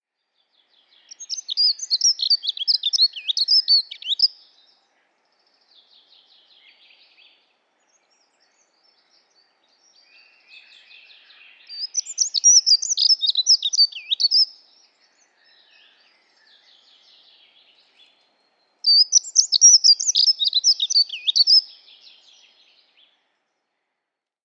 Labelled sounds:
Dunnock (Prunella modularis)
- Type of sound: song
- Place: Fårskäret, Nordmaling Municipality, Västerbottens län, Sweden
- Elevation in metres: 0
- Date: 2022-05-09 08:00